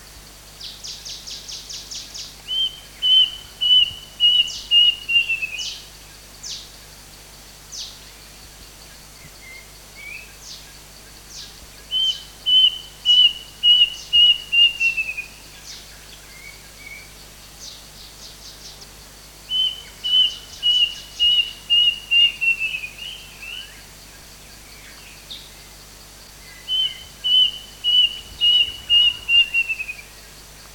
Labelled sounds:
Plaintive Cuckoo (Cacomantis merulinus)
- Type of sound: song